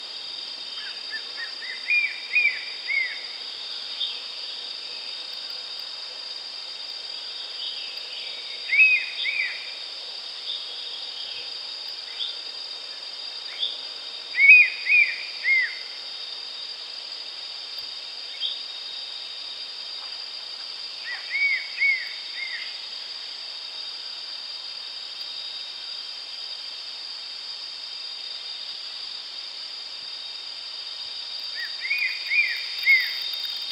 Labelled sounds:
Crested Serpent Eagle (Spilornis cheela)
- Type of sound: flight call
- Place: Pulau Ubin, Singapore
- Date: 2022-03-31 10:46
- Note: Frequencies above 4khz drastically reduced using equaliser due to deafening cicadas